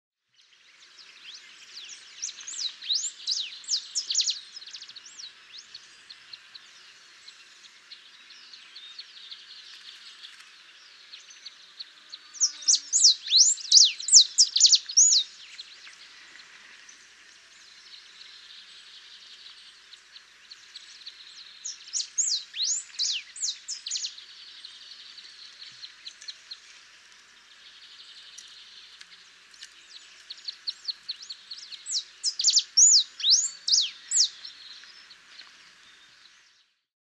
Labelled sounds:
Ringed Warbling Finch (Microspingus torquatus)
- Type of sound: song
- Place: North of Cafayate, Salta, Argentina
- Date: 2013-10-14 10:00